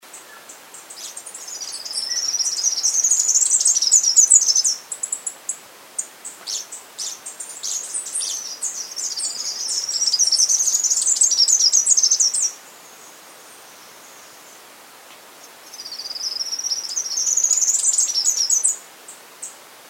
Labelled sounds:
Three-striped Warbler (Basileuterus tristriatus)
- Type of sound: call, song
- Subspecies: daedalus
- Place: Tandayapa Bird Lodge, Tandayapa Valley, Pichincha, Ecuador
- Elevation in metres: 1830
- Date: 2001-03-08 07:30
- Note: Song and call notes from a pair